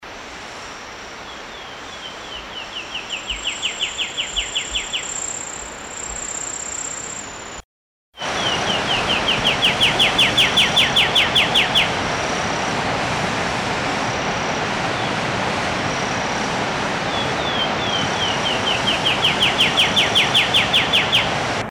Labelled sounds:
Riverbank Warbler (Myiothlypis rivularis)
- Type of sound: song
- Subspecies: mesoleuca
- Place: Presidente Figueiredo. Lages Ecological Park, Brazil
- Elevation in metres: 120
- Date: 2001-07-05 07:50
- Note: beside igarapé in forest - two cuts, natural and after playback